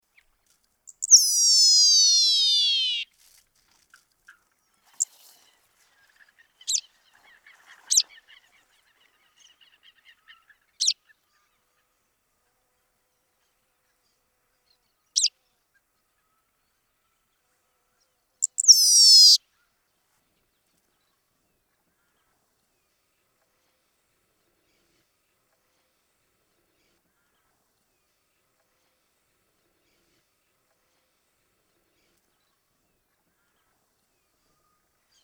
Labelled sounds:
Yellowish Pipit (Anthus lutescens)
- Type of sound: call, song
- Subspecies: lutescens
- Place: Pousada Piuval, Transpantaneira km 12, MT, Brazil
- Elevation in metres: 120
- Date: 2012-10-11 13:00
- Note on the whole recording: natural vocalizations; songs and calls from a bird in open savanna-like habitat. The bird would call on the ground as I walked towards, then each time I flushed it the bird would fly a short distance away and to about 4m up in the air and then sing as it glided back to the ground